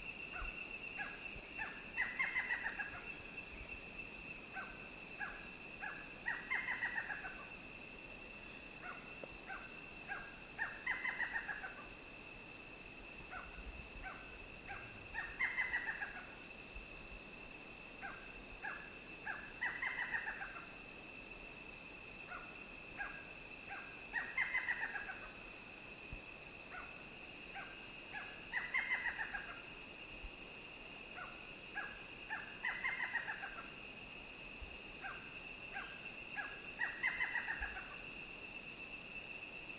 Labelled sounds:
Barred Forest Falcon (Micrastur ruficollis)
- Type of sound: song